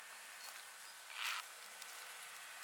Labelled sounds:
Grey Heron (Ardea cinerea)
- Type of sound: flight call
- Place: Alt Camp (near El Pla de Santa Maria), Tarragona, Catalunya, Spain
- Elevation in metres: 320
- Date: 2020-09-24 08:30